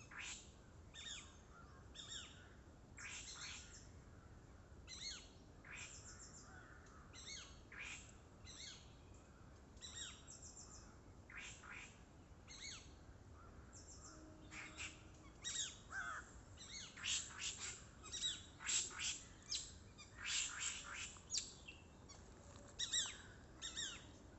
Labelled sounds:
Greater Racket-tailed Drongo (Dicrurus paradiseus)